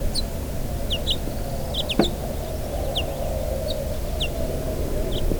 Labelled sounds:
House Finch (Haemorhous mexicanus)
- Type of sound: call, flight call
- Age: adult
- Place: Topolobampo, Ahome, Sinaloa, Mexico
- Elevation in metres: 40
- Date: 2020-04-20 07:30